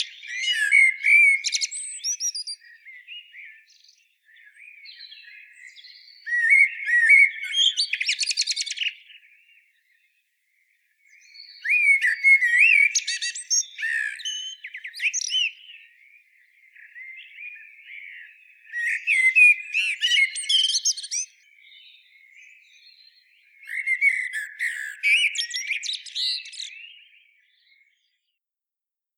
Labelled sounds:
Common Blackbird (Turdus merula)
- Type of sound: song